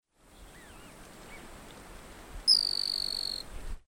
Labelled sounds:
Slender-billed Inezia (Inezia tenuirostris)
- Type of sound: song
- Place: Riohacha, La Guajira, Colombia
- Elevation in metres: 0
- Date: 2015-07-01 07:40
- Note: Vocalization may be in response to imitation of pygmy-owl (Glaucidium ). Habitat: light, scrubby, degraded dry forest